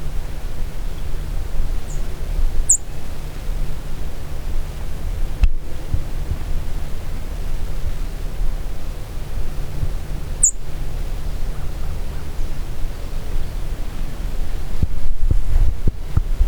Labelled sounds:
American Tree Sparrow (Spizelloides arborea)
- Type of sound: call